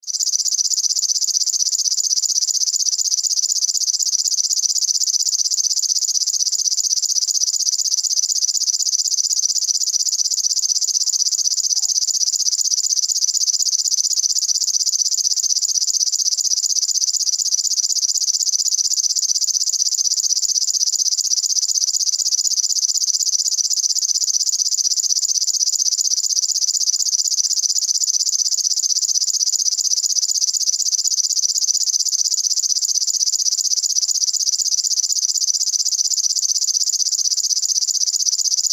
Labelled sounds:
River Warbler (Locustella fluviatilis)
- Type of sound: song
- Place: Gmina Lipowiec Kościelny (near Głużek), mławski, mazowieckie, Poland
- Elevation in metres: 120
- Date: 2015-06-19 00:00